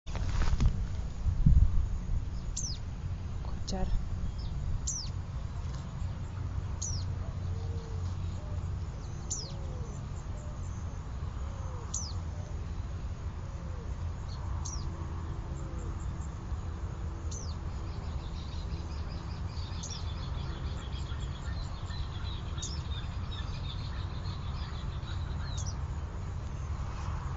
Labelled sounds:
Pale-breasted Spinetail (Synallaxis albescens)